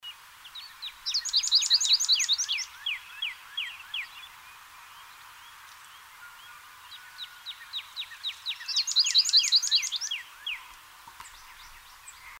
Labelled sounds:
American Goldfinch (Spinus tristis)
- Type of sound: song
- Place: Arburetum, Lexington, Fayette County, Kentucky, United States
- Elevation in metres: 320
- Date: 2015-05-05